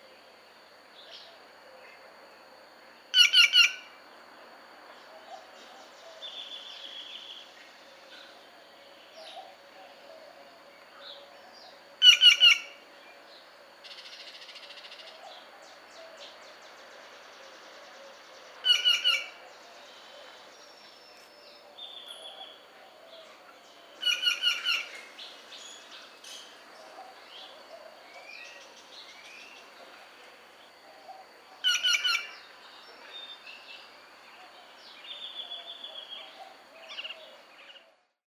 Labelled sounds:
Green Jay (Cyanocorax luxuosus)
- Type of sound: call